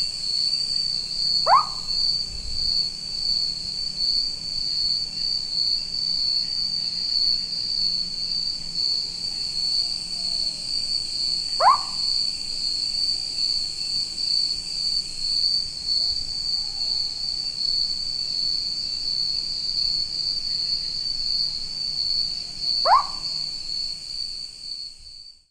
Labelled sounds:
Sunda Scops Owl (Otus lempiji)
- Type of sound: song